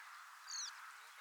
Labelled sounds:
Sand Martin (Riparia riparia)
- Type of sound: call, flight call
- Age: adult
- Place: Amerongen, Utrechtse Heuvelrug, Utrecht, Netherlands
- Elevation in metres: 4
- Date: 2021-04-21 09:53